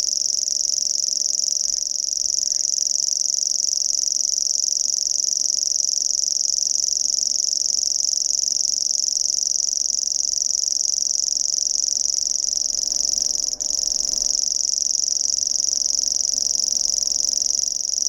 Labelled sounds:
Common Grasshopper Warbler (Locustella naevia)
- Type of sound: song